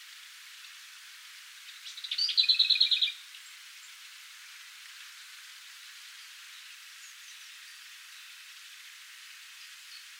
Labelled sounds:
Lesser Whitethroat (Curruca curruca)
- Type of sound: song